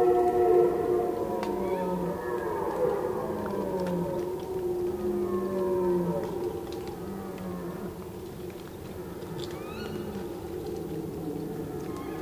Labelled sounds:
Tawny Owl (Strix aluco)